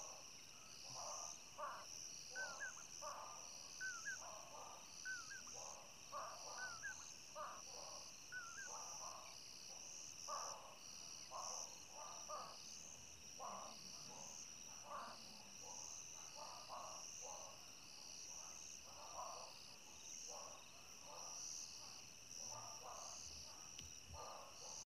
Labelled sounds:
Common Poorwill (Phalaenoptilus nuttallii)
- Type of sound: call